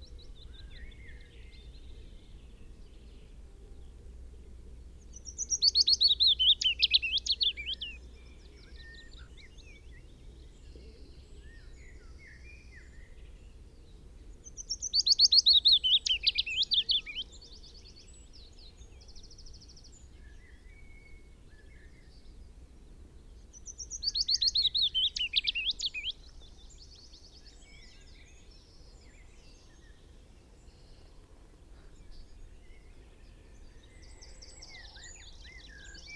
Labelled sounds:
Willow Warbler (Phylloscopus trochilus)
- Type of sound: song